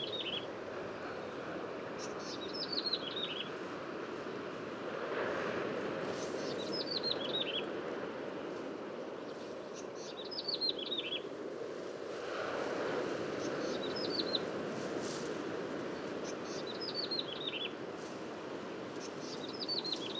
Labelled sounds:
Yellow-bellied Prinia (Prinia flaviventris)
- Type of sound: song